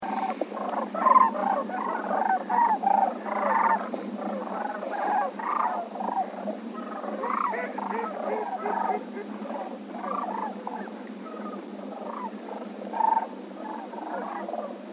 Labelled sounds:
Sandhill Crane (Antigone canadensis)
- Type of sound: call
- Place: Whitewater Draw WA, near McNeal, Cochise Co, Arizona, United States
- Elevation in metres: 1200
- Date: 2014-01-02 05:40